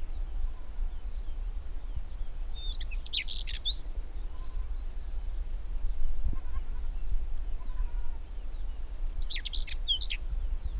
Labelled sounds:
African Stonechat (Saxicola torquatus)
- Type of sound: song